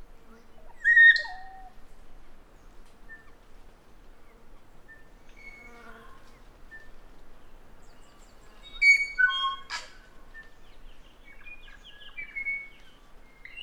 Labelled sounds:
New Zealand Kaka (Nestor meridionalis)
- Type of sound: call